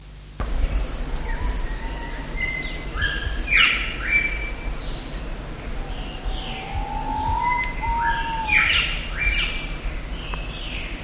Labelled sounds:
Papuan Pitta (Erythropitta macklotii)
- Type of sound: song
- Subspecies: kuehni
- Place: Indonesia Kei Kecil, (Taman Angrek, near Desidula), Indonesia
- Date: 1998-03-28